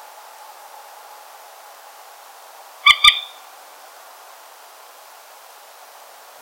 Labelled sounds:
Common Moorhen (Gallinula chloropus)
- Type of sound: nocturnal flight call
- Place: Dresden, Sachsen, Germany
- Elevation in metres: 130
- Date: 2022-03-06 01:01
- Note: Thank you for your help - Ulf Elman & Sven Kransel! Suspected to be the nocturnal flight call of the Common Moorhen (Gallinula chloropus) - recorded at 1 am in wooded city park on March 6th 2022 - Dresden